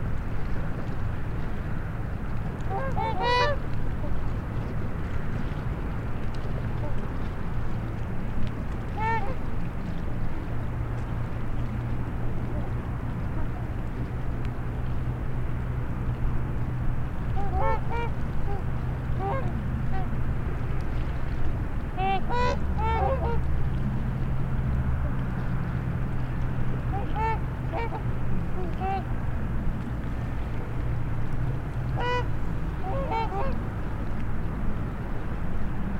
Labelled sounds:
Trumpeter Swan (Cygnus buccinator)
- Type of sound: call